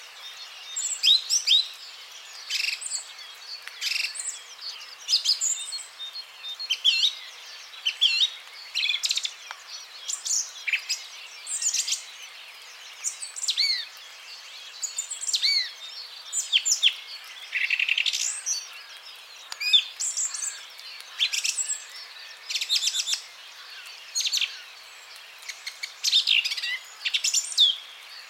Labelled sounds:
Song Thrush (Turdus philomelos)
- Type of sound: song
- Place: Hesse (near Weilburg), Gießen, Hessen, Germany
- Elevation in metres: 220
- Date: 2017-03-19 06:30